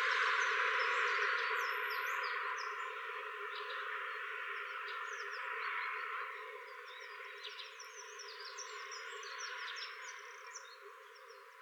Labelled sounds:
Eurasian Wren (Troglodytes troglodytes)
- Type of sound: song